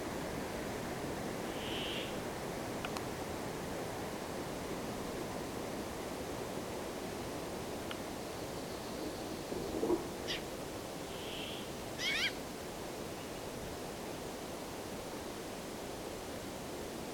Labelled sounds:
Brambling (Fringilla montifringilla)